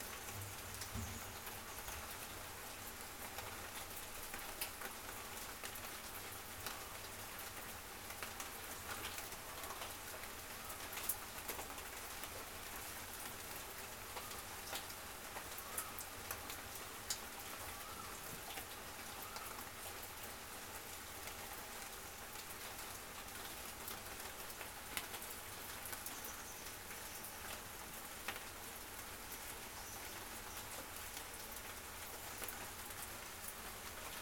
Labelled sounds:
Ameline Swiftlet (Aerodramus amelis)
- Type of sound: masl approx echo location